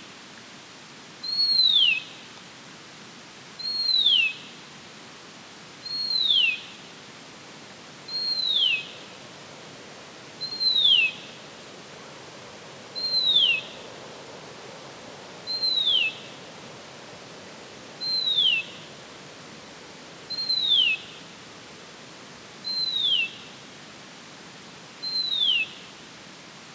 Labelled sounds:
Horsfield's Bronze Cuckoo (Chrysococcyx basalis)
- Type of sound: song